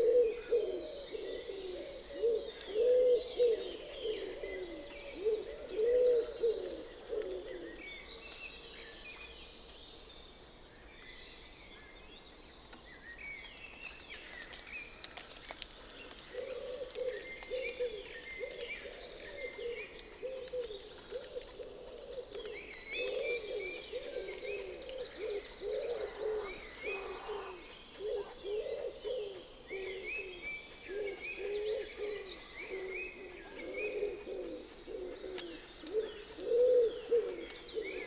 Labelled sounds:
Common Wood Pigeon (Columba palumbus)
- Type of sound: song